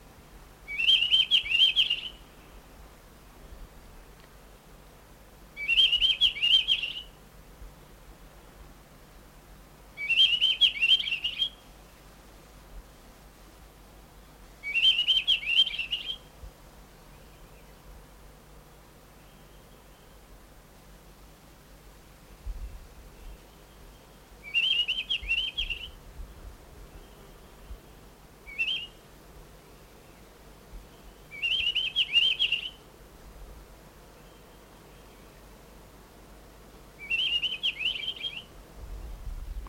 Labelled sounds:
White-browed Bush Robin (Tarsiger indicus)
- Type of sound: song
- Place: Wolong, near Wo Yu Ping, China
- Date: 1996-06-04
- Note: Previously published on AVoCet as AV5657. Certainty: 100%. ID determined by: not specifically indicated; recordist normally sees birds recorded and indicates if any question; matches knowns. GPS: xeno-canto